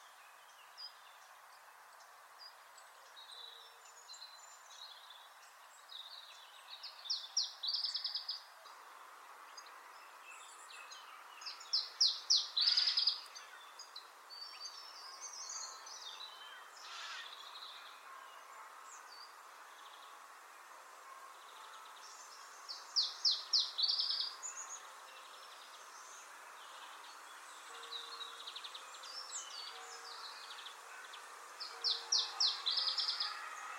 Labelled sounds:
Iberian Chiffchaff (Phylloscopus ibericus)
- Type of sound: song